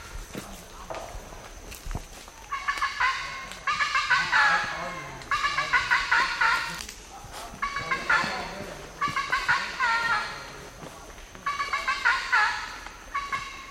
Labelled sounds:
Red-throated Caracara (Ibycter americanus)
- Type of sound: song
- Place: Rio Grande forest reserve, Bolívar, Venezuela
- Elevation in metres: 160
- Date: 2015-02-07 00:00